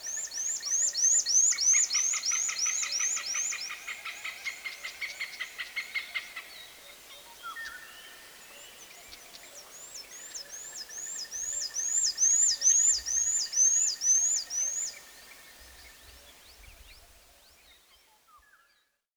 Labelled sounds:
Indochinese Bush Lark (Mirafra erythrocephala)
- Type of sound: song